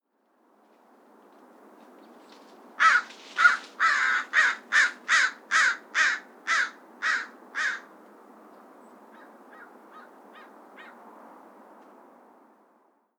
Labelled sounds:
American Crow (Corvus brachyrhynchos)
- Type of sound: call
- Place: Morro Bay, San Luis Obispo County, California, United States
- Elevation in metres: 20
- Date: 2020-10-03 17:48